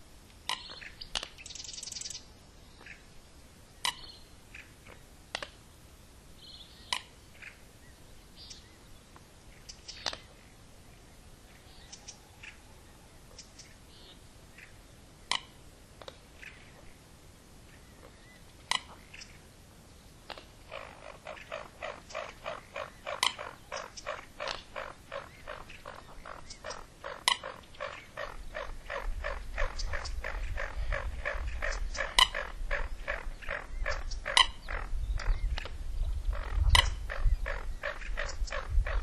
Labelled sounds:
Lesser Scaup (Aythya affinis)
- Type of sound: call